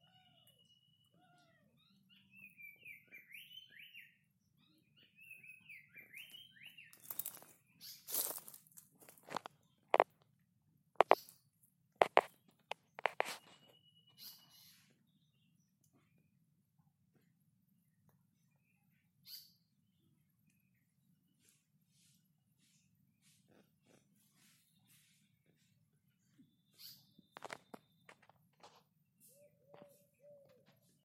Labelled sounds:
Indian Paradise Flycatcher (Terpsiphone paradisi)
- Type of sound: call, song
- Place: Bistupur, Bardhaman, West Bengal, India
- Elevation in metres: 80
- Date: 2018-05-31 10:05
- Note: 2 types of female call in one recordings Redmi Note 4 recorder